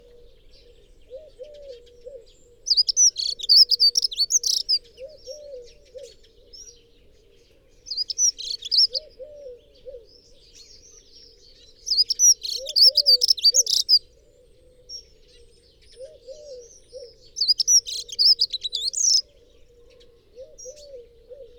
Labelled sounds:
Dunnock (Prunella modularis)
- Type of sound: song
- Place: Ryedale District (near Helperthorpe), North Yorkshire, England, United Kingdom
- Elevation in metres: 80
- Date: 2017-03-11 06:21